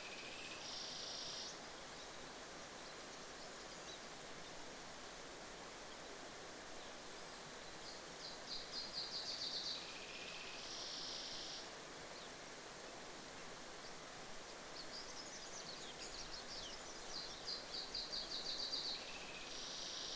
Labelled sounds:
Knysna Warbler (Bradypterus sylvaticus)
- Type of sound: song